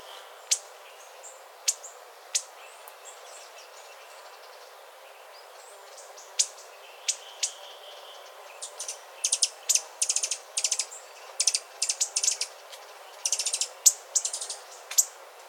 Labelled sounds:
Red-headed Tanager (Piranga erythrocephala)
- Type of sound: call
- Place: Barranca Rancho Liebre, Sinaloa, Mexico
- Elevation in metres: 3000
- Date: 2005-03-22 12:30
- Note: Sharp chip calls and the rapid twitter both referable to this species. Mic was on one individual of a single-species flock moving through dense understory